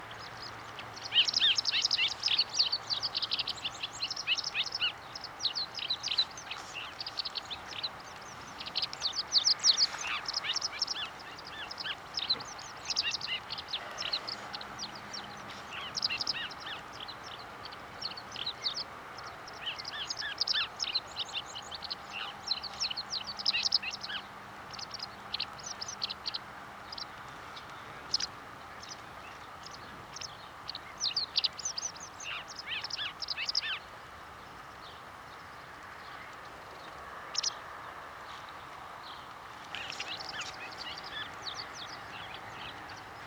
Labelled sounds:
White Wagtail (Motacilla alba)
- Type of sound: imitation, song, subsong
- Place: Arrondissement de Montpellier (near Sète), Hérault, Occitanie, France
- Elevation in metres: 0
- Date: 2023-04-23 19:00